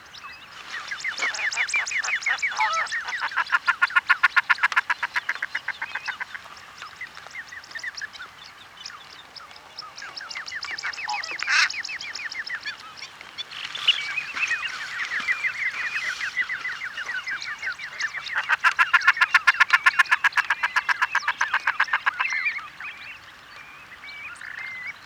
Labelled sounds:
Common Shelduck (Tadorna tadorna)
- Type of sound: flight call, song
- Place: Arrondissement de Montpellier (near Sète), Hérault, Occitanie, France
- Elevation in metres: 0
- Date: 2023-04-23 19:00